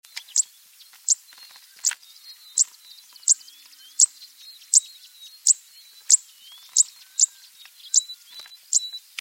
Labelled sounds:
Zitting Cisticola (Cisticola juncidis)
- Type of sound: call
- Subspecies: terrestris
- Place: Wakkerstroom, South Africa
- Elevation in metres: 1760
- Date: 2010-01-02 6:44